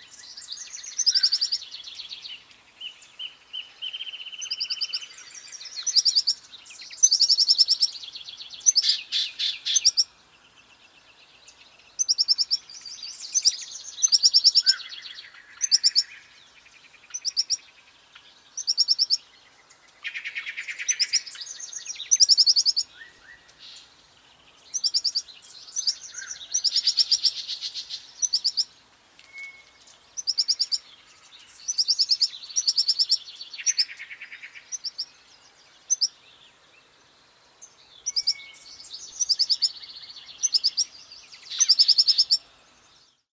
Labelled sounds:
American Goldfinch (Spinus tristis)
- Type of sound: call